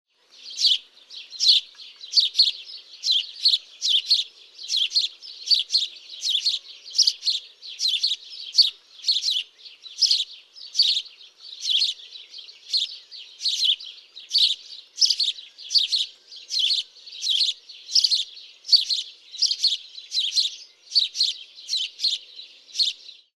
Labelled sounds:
House Sparrow (Passer domesticus)
- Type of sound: song
- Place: Arcos, Estremoz, Évora, Portugal
- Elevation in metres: 420
- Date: 2018-05-04 05:45